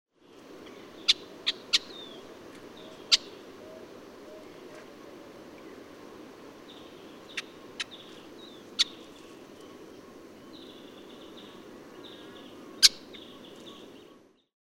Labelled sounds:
Holub's Golden Weaver (Ploceus xanthops)
- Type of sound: call
- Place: Mbulo forest, North-western province, Zambia
- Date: 2019-09-27 08:30